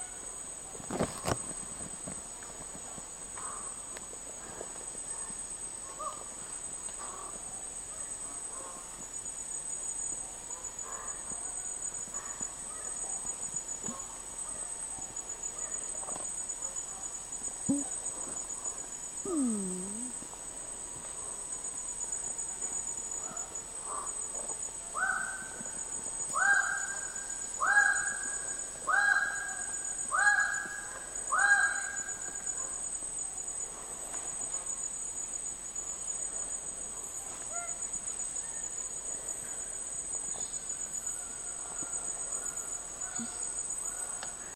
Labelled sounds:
Greater Bird-of-paradise (Paradisaea apoda)
- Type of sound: call